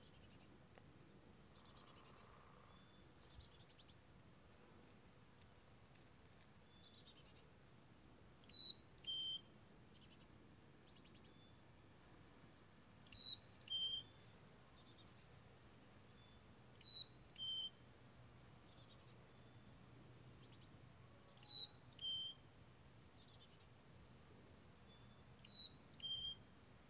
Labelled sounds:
Carolina Chickadee (Poecile carolinensis)